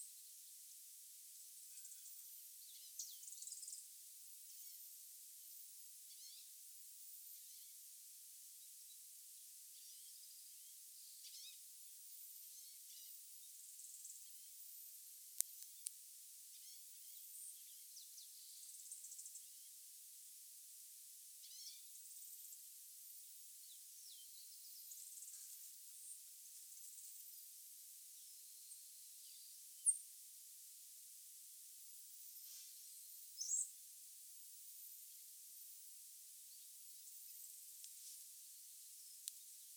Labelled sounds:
Green-tailed Towhee (Pipilo chlorurus)